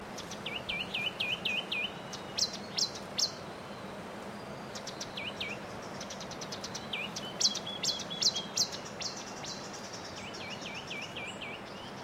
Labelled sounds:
Red-faced Cisticola (Cisticola erythrops)
- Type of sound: song
- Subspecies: erythrops
- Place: Palmci estate, Boubo, Sud-Bandama, Ivory Coast
- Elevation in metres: 100
- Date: 2016-09-16 11:30
- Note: In tall grasses along a steam. Not the same bird as in XC337581